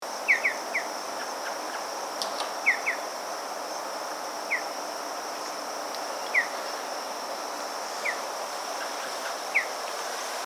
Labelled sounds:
Mountain Bluebird (Sialia currucoides)
- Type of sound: call
- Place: Blue Bell Campground, Custer State Park, South Dakota, United States
- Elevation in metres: 1500
- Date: 2015-06-21 13:00
- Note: Male bird singing from a Ponderosa Pine at the edge of the campground. Some human noise in the background. Recorded with internal microphone of Sony PCM-M10. Filtered lightly below 1kHz